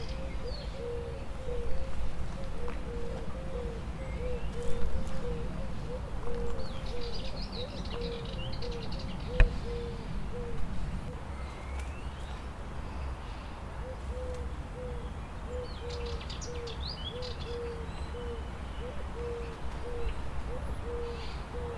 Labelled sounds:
Sardinian Warbler (Curruca melanocephala)